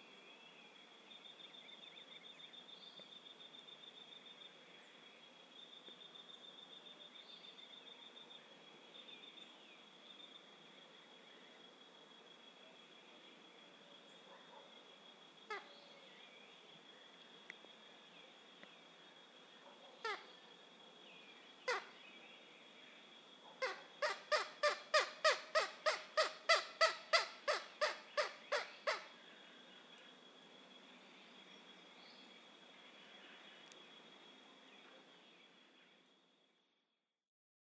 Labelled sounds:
Bicolored Hawk (Accipiter bicolor)
- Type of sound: song